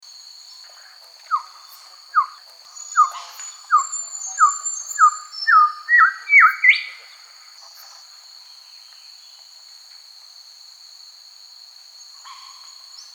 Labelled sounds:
Black-chinned Whistler (Pachycephala mentalis)
- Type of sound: song
- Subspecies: mentalis
- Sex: male
- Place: Nickel Mine Road, Mt Limber, Weda Tengah, Kabupaten Halmahera Tengah, Maluku Utara, Indonesia
- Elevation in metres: 1000
- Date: 2017-08-17 09:07